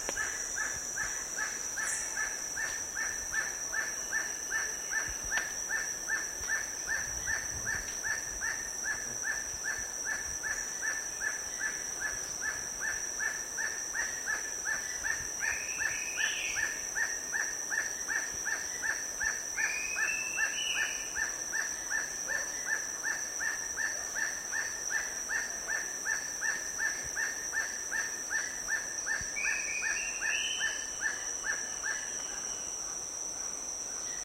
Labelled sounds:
Blue-throated Toucanet (Aulacorhynchus caeruleogularis)
- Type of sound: call